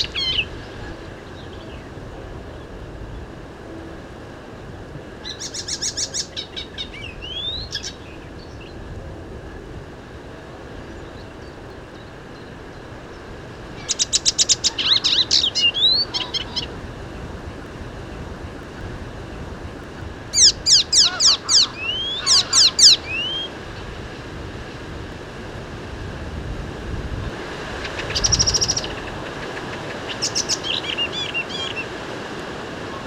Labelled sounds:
Icterine Warbler (Hippolais icterina)
- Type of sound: song